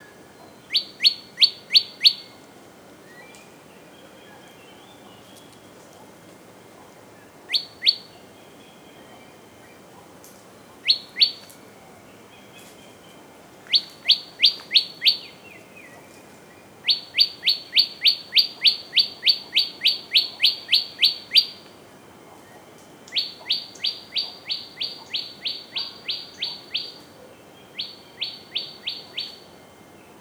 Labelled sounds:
Common Tailorbird (Orthotomus sutorius)
- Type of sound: call
- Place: Sungei Buloh Wetland Reseerve, Singapore
- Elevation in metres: 0
- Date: 2012-06-07 12:00